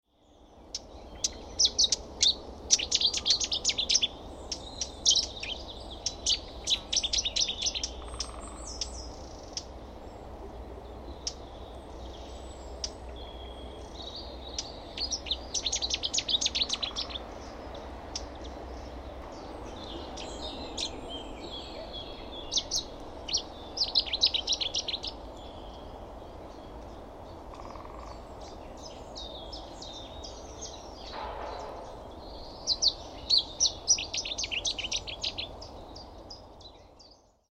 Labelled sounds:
Cetti's Warbler (Cettia cetti)
- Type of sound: song, subsong
- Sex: male
- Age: adult
- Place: Touza das Aceñas, O Carreirón, Arousa, Pontevedra, Galicia, Spain
- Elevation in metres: 0
- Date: 2023-02-04 13:00